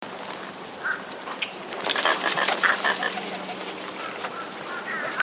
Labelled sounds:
Anhinga (Anhinga anhinga)
- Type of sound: call
- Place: Circle B Bar Reserve, Lakeland, Polk County, Florida, United States
- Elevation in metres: 30
- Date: 2019-01-14 13:12